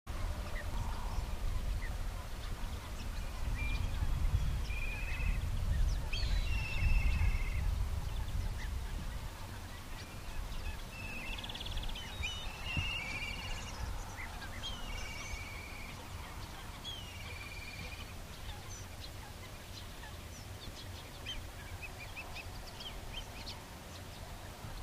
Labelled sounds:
Black Kite (Milvus migrans)
- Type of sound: flight call
- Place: dehesa de abajo, puebla del río, sevilla, andalucía, Spain
- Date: 2015-05-14
- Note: En esta zona hay una gran densidad de la especie. El lugar es una finca donde hay ganadería, caza menor y a la vez funciona como lugar de esparcimiento para los autóptonos, a la par de ser refugio para la fauna. Allí se encuentra la mayor colonia de cigueña blanca en acebuche de toda Europa. La zona consiste en un espacio abierto que linda con un gran pinar. Además hay un arroyo, el Majaberraque, una laguna y un bosque adehesado de acebuches